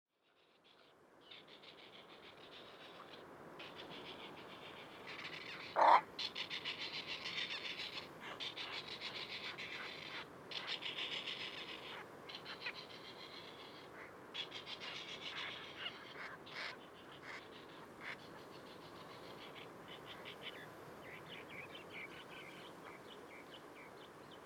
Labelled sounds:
Dimorphic Egret (Egretta dimorpha)
- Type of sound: call
- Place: Nosy Ve, Madagascar
- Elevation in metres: 0
- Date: 2015-11-06 11:42